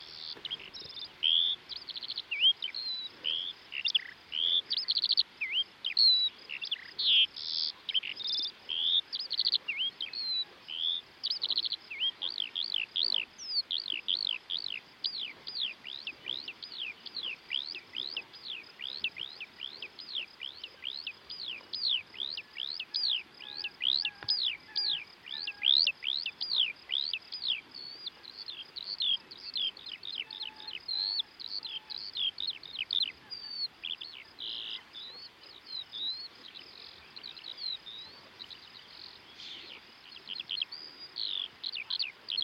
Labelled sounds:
Eurasian Skylark (Alauda arvensis)
- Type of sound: song
- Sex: male
- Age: adult
- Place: Arrondissement de Commercy (near Vigneulles-lès-Hattonchâtel), Meuse, Grand Est, France
- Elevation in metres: 220
- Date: 2023-06-05 12:00
- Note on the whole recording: Singing in flight. HPF 750Hz -6dB.+6dB